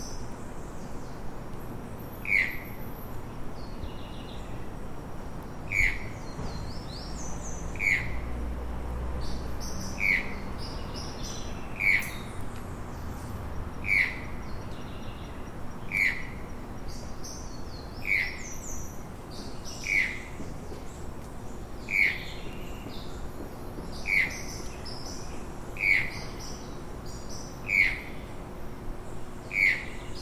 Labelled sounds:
Channel-billed Toucan (Ramphastos vitellinus)
- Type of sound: song
- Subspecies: ariel
- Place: Parque da Chacrinha, Copacabana, Rio de Janeiro, Brazil
- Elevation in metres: 70
- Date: 2018-07-17 09:00
- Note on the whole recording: Urban park